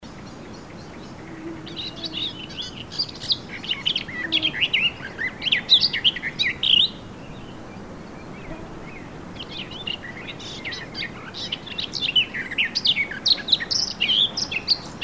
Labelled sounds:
Eurasian Blackcap (Sylvia atricapilla)
- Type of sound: song
- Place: Hallands Väderö, Sweden
- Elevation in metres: 10
- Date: 2019-05-25 16:26
- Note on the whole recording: Seen briefly; either Garden Warbler or Blackcap; gives itself away as Blackcap at 01:10 and 03:15